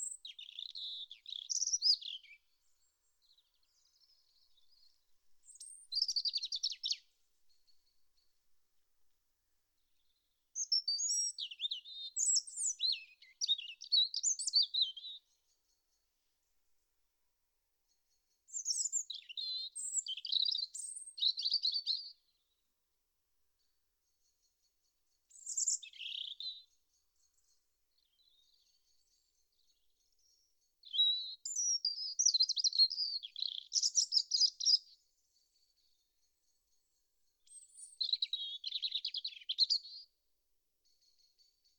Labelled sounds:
European Robin (Erithacus rubecula)
- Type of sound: song